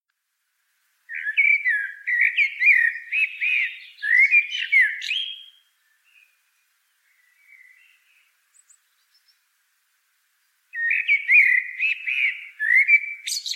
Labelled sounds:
Common Blackbird (Turdus merula)
- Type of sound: song
- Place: Essen-Werden, Ruhrgebiet, Nordrhein-Westfalen, Germany
- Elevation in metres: 90
- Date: 2015-04-21 16:21